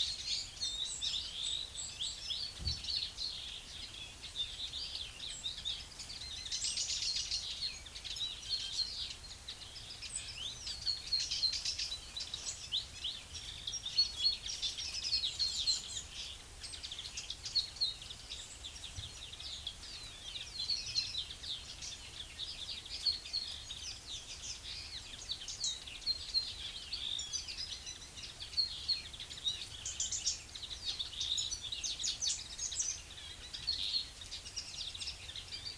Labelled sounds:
Great Tit (Parus major)
- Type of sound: call